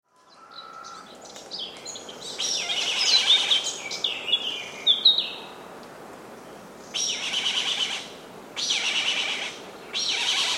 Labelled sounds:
Black Kite (Milvus migrans)
- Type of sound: begging call, call
- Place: Pinal do marqués, Brañas de Laíño, Dodro, A Coruña, Galicia, Spain
- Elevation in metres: 10
- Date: 2020-07-01 09:30